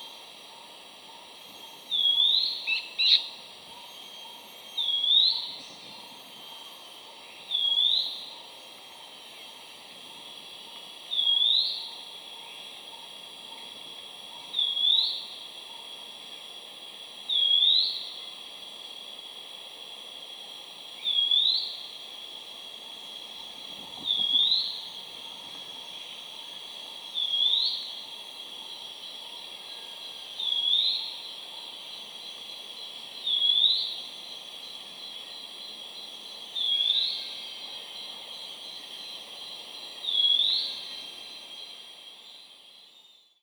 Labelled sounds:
Bornean Black-capped Babbler (Pellorneum capistratoides)
- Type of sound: song